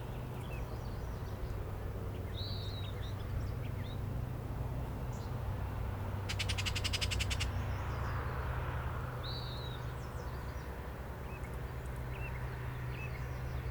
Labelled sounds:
Bullock's Oriole (Icterus bullockii)
- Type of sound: call